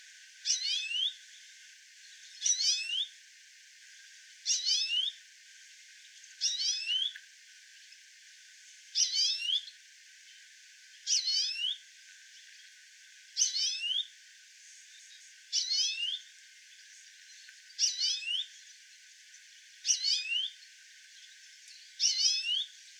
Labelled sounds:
European Greenfinch (Chloris chloris)
- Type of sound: call
- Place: Kumkale Deltası, Merkez, Çanakkale, Turkey
- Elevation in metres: 10
- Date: 2019-08-30 10:17